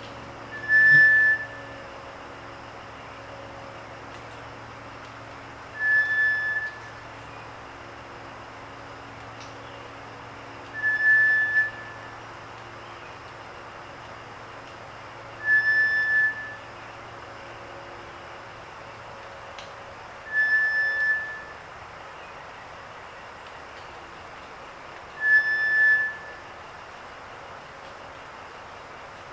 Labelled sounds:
Cinereous Tinamou (Crypturellus cinereus)
- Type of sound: song